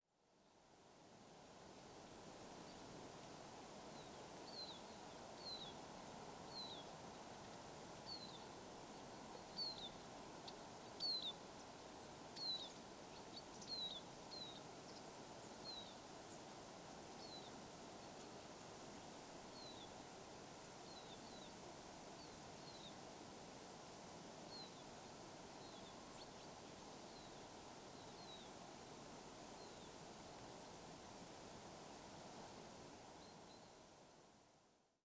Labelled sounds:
Eurasian Siskin (Spinus spinus)
- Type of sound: call, flight call
- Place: Hällögern; Västerbotten, Sweden
- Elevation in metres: 10
- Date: 2022-09-04 06:00
- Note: Flight calls from passing birds